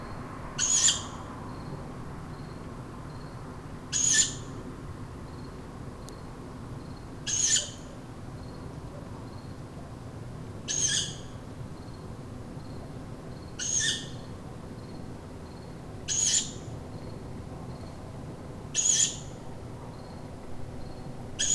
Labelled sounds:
Tawny Owl (Strix aluco)
- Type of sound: begging call
- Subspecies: aluco
- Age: juvenile
- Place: Penc, acsai elágazás (near Penc), Vác District, Pest County, Hungary
- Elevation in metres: 150
- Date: 2014-06-22 22:30
- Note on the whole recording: Not modified. The juvenile responded by more intensive begging to the playback of an adult male call. Small park with old trees in a village